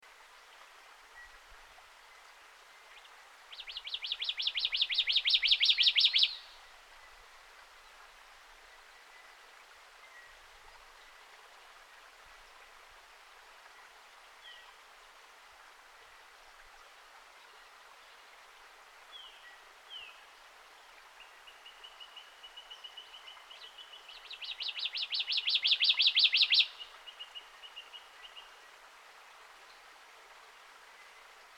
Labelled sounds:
Evergreen Forest Warbler (Bradypterus lopezi)
- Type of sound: song
- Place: Sawmill track, West Usambaras, Lushoto, Tanga Region, Tanzania
- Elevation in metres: 1800
- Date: 1999-09-07 08:05